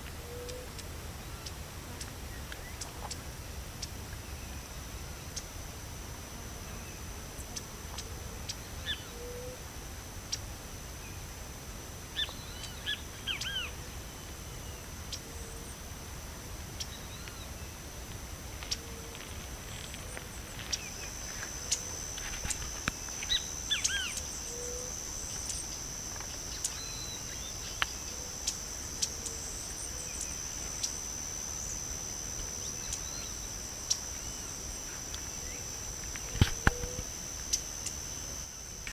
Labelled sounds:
Hooded Tanager (Nemosia pileata)
- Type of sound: song
- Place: Coloso, Sucre, Montes de Maria, Colombia
- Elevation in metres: 300
- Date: 2011-08-08 08:00